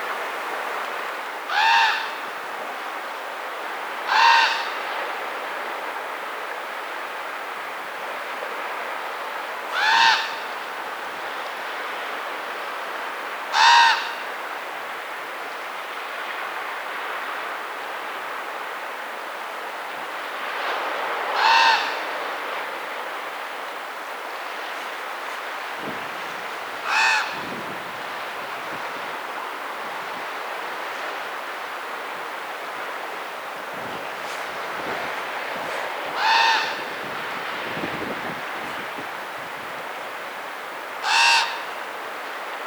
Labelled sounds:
Northern Raven (Corvus corax)
- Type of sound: call
- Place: Westfjords Region, Iceland
- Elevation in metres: 140
- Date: 2018-07-20 11:00